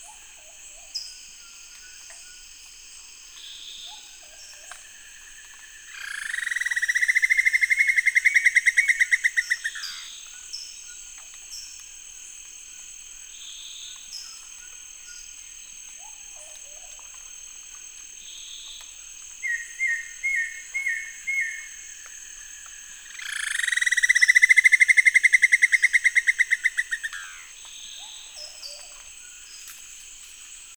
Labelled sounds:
Cinnamon-throated Woodcreeper (Dendrexetastes rufigula)
- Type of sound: song